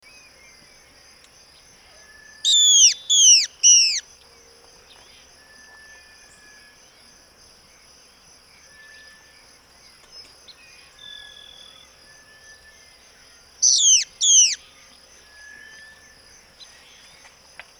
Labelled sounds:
Plain-crested Elaenia (Elaenia cristata)
- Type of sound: call
- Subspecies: cristata
- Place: Pampa de San Lorenzo, Riberalta, Beni, Bolivia
- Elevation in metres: 160
- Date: 2013-08-30 08:00
- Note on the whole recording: natural vocalizations; calls from a single bird perched near the top of a medium-sized bush in fairly open, very grassy cerrado